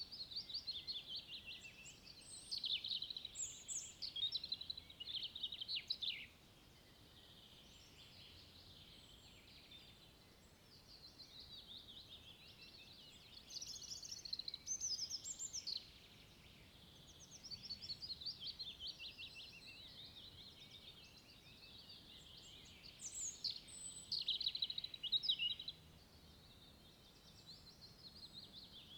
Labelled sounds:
European Robin (Erithacus rubecula)
- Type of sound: song